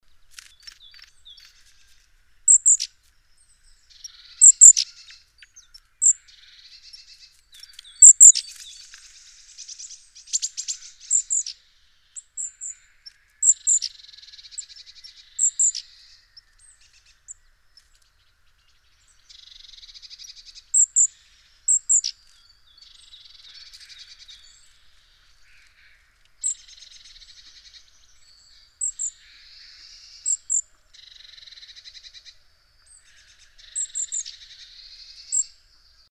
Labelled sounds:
Great Tit (Parus major)
- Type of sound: imitation, song
- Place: Gmina Czosnów (near Czosnów), nowodworski, mazowieckie, Poland
- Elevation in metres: 80
- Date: 2018-03-08 10:00